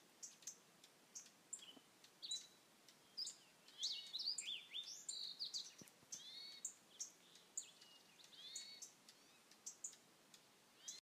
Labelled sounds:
Slate-colored Fox Sparrow (Passerella schistacea)
- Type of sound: song